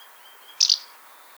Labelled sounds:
Common House Martin (Delichon urbicum)
- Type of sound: flight call
- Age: adult
- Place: Getränkemarkt, Lengenfeld Nord, Pürgen, Landsberg/Lech, Oberbayern, Bayern, Germany
- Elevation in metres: 650
- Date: 2024-04-28 10:55
- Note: at the same time as the Barn Swallows (migration backlog?), the first House Martins (at least 4) arrived at the beverage market yesterday and are inspecting their old nests